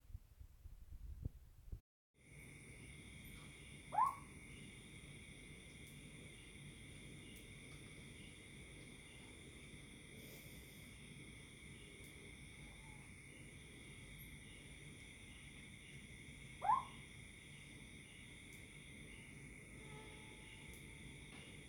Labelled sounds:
Sunda Scops Owl (Otus lempiji)
- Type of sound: song
- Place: Sumatra, Kabupaten Pelalawan, Riau, Indonesia
- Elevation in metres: 30
- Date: 2021-09-05 23:00